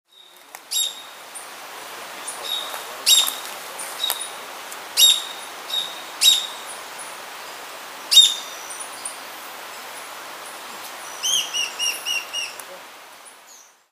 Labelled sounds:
Zeledon's Antbird (Percnostola zeledoni)
- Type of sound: alarm call
- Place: Virgen del Socorro, Alajuela, Costa Rica
- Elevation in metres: 850
- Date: 2014-02-24 09:00